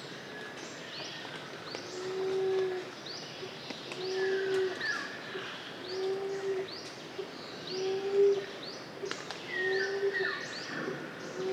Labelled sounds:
Common Emerald Dove (Chalcophaps indica)
- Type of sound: song